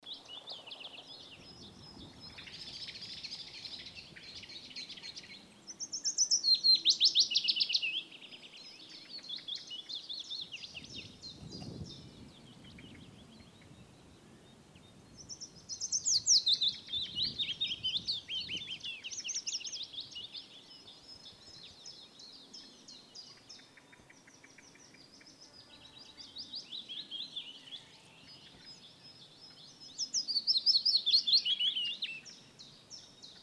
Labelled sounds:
Willow Warbler (Phylloscopus trochilus)
- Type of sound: song
- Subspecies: trochilus
- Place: De Zilk, Amsterdamse Waterleidingduinen, Netherlands
- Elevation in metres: 0
- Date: 2010-04-10 11:27